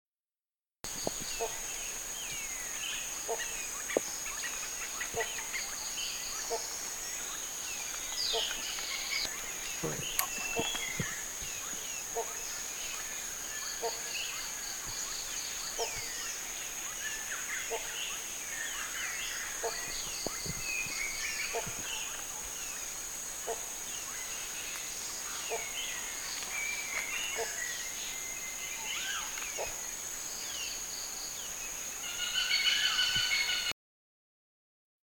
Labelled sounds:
Great Hornbill (Buceros bicornis)
- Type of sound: call
- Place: Kaeng Krachan National Park, Phetchaburi, Thailand
- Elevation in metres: 440
- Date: 2022-07-04 07:00
- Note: Recorded with my ZOOM H5 Handy Recorder. High Pass Filter applied with Audacity Cannot see the bird calling as I stay on the road under the fruit tree with dense vegetation along the road